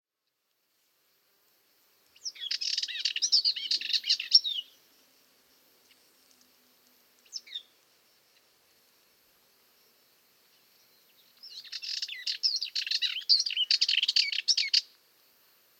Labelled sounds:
Sardinian Warbler (Curruca melanocephala)
- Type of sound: song
- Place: Arrondissement de Calvi (near Palasca), Haute-Corse, Corse, France
- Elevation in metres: 20
- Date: 2021-06-22 11:30